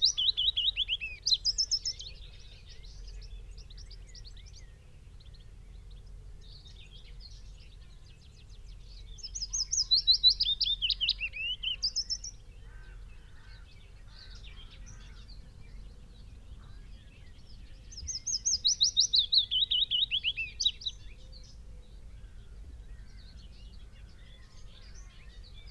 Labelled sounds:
Willow Warbler (Phylloscopus trochilus)
- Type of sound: song